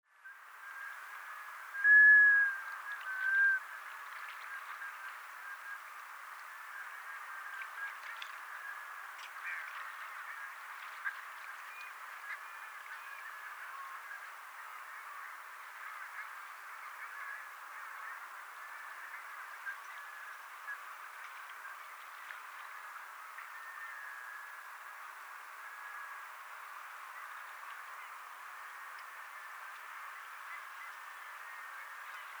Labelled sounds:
Black Scoter (Melanitta americana)
- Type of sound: song
- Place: Les Escoumins, La Haute-Côte-Nord, Québec, Canada
- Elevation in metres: 0
- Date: 2015-05-16 07:40
- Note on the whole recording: One small group of 7 individuals (most of the individuals nearby are males). Habitat: rocky coastline, mud flats